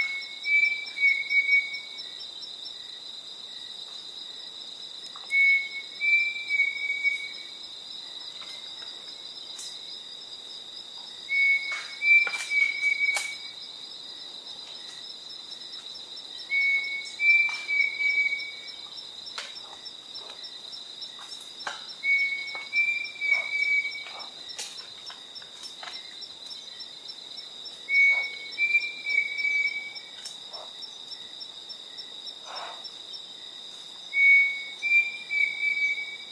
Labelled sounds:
Pavonine Cuckoo (Dromococcyx pavoninus)
- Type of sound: song